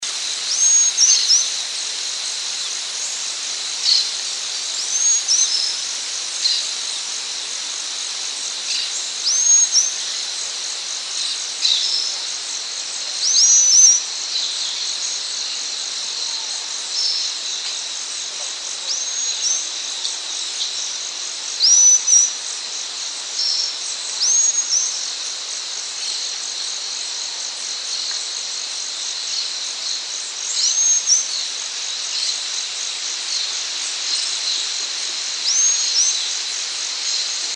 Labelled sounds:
Buff-throated Purpletuft (Iodopleura pipra)
- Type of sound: song
- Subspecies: pipra
- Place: Ubatuba, SP. Fazenda Angelim, Brazil
- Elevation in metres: 30
- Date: 2005-08-10 11:00
- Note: Song of adult bird near an active nest